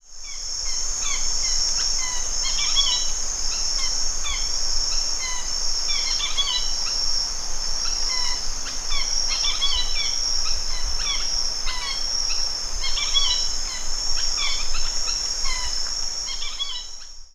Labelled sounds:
Chestnut-breasted Chlorophonia (Chlorophonia pyrrhophrys)
- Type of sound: call
- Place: Montezuma Peak Road, Pueblo Rico, Risaralda, W Andes - Tatama National Park, Colombia
- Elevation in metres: 1800